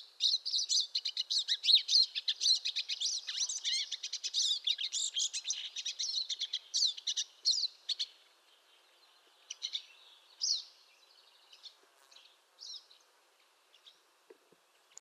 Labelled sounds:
Pine Siskin (Spinus pinus)